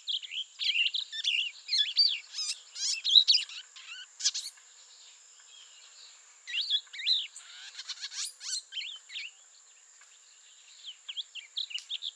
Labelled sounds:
Cassin's Vireo (Vireo cassinii)